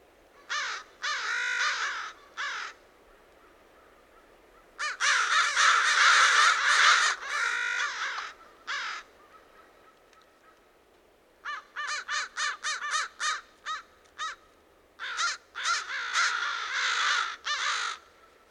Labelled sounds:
American Crow (Corvus brachyrhynchos)
- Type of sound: call